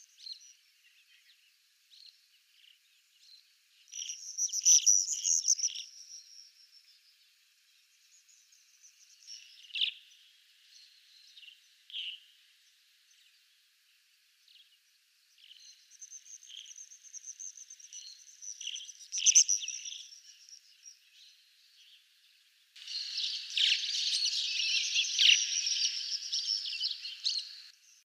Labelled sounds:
Southern Martin (Progne elegans)
- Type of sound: call